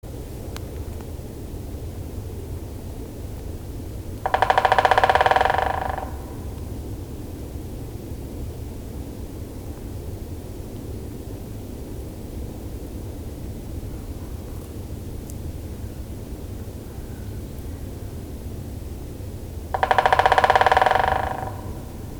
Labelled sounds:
White-backed Woodpecker (Dendrocopos leucotos)
- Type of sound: drumming
- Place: Novocheboksarsk, gorod Novocheboksarsk, Chuvashia, Russian Federation
- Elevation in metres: 80
- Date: 2014-03-23 10:30